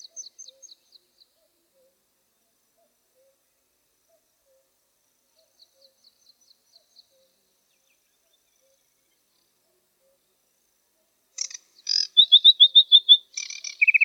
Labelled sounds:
Aquatic Warbler (Acrocephalus paludicola)
- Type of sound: song